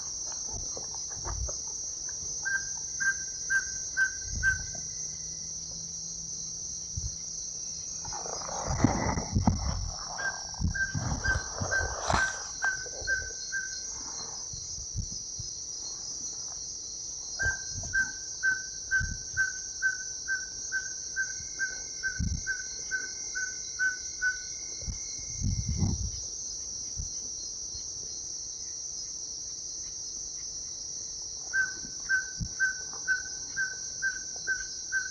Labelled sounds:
Colima Pygmy Owl (Glaucidium palmarum)
- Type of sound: call
- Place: Panuco Road, Sinaloa, Mexico
- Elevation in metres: 650
- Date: 2005-12-23 18:30